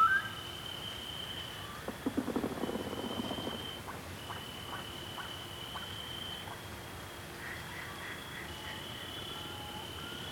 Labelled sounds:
Sickle-winged Guan (Chamaepetes goudotii)
- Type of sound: call